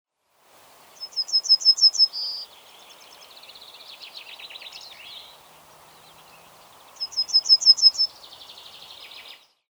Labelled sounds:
Yellowhammer (Emberiza citrinella)
- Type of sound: song
- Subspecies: citrinella
- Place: Begrazingsgebied Maashorst, Uden, Netherlands
- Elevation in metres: 20
- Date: 2013-04-28 17:00